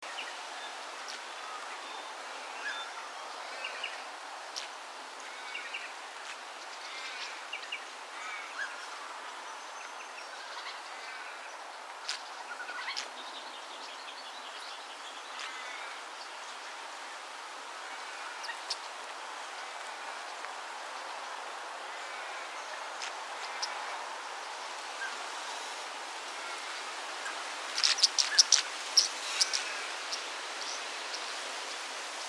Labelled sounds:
Elegant Parrot (Neophema elegans)
- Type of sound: call
- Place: Stirling Range NP, WA, Australia
- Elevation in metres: 230
- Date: 2009-10-23
- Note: Soft contact calls from a pair, followed by louder calls as they took flight